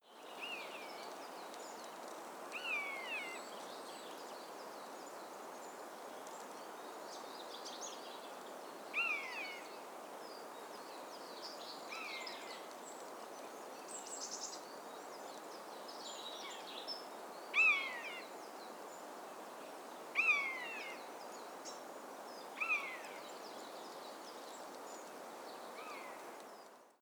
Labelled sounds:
Common Buzzard (Buteo buteo)
- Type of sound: flight call
- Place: Sainte-Colombe-sur-Guette, Aude, Occitanie, France
- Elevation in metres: 1400
- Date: 2021-02-21 07:45
- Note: High-pass filtered (750Hz, 6dB). m10 + internal mics